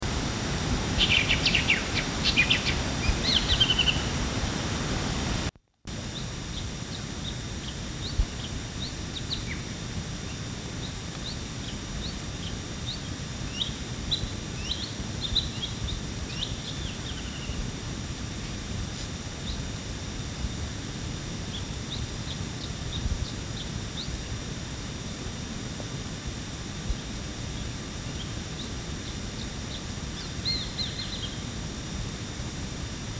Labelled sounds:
Bronzed Drongo (Dicrurus aeneus)
- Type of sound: call
- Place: Taiwan
- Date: 1995-04-05
- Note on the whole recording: small flock of birds calling